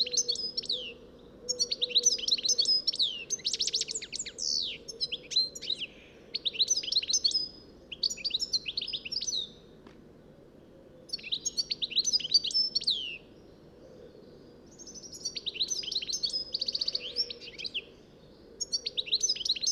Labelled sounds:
European Goldfinch (Carduelis carduelis)
- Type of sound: song